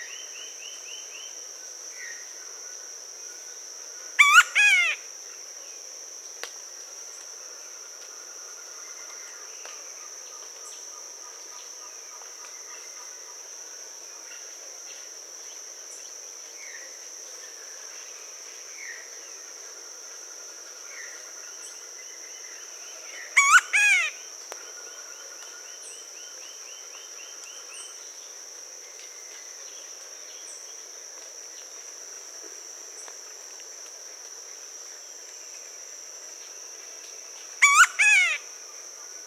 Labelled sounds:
Scaly-breasted Woodpecker (Celeus grammicus)
- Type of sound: call